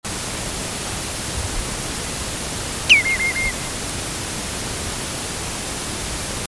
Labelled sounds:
Common Redshank (Tringa totanus)
- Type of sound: call, flight call, nocturnal flight call
- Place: Rubha Thairbeirt, Ros an Ear, Na Gaidhealtachd, Scotland, United Kingdom
- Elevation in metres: 10
- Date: 2021-07-23 03:03
- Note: Nocturnal flight call recorded at coastal lighthouse